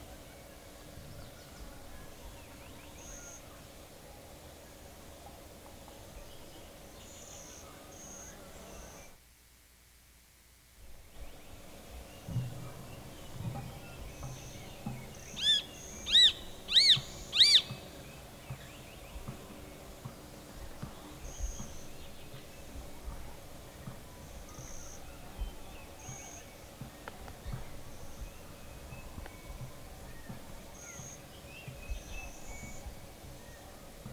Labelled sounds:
Roadside Hawk (Rupornis magnirostris)
- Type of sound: song